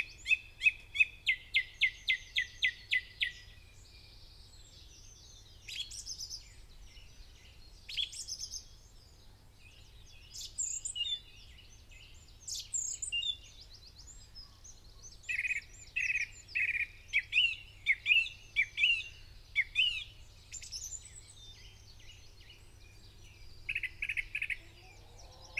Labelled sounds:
Song Thrush (Turdus philomelos)
- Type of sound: song